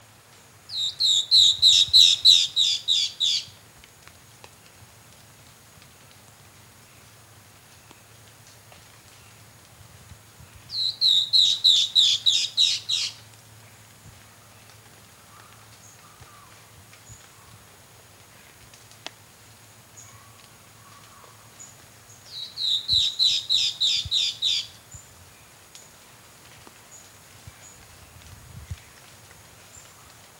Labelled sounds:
Star-throated Antwren (Rhopias gularis)
- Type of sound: song
- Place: Serra da Graciosa, Paraná, Brazil
- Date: 2004-08-11 09:30
- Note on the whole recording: ID certainty 100%. (Archiv. tape 335 side A track 22 seq. A)